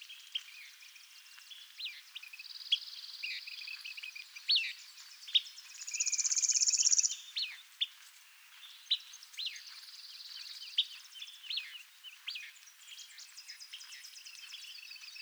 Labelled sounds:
Alder Flycatcher (Empidonax alnorum)